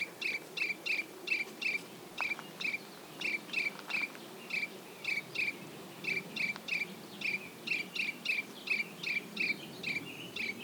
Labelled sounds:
Ruby-crowned Kinglet (Corthylio calendula)